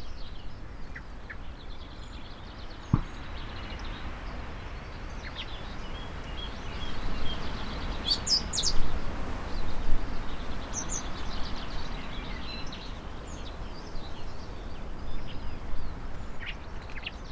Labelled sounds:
Common Blackbird (Turdus merula)